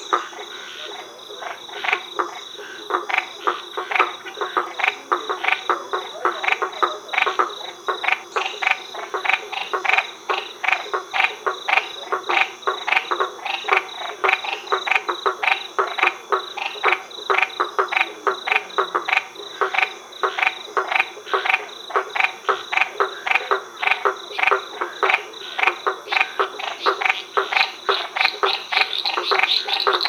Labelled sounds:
Fuscous-blotched Treefrog (Scinax fuscovarius)
- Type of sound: territorial call
- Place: Serra da Cantareira, Mariporã, São Paulo, Brazil
- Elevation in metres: 950
- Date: 1995-01-07 18:50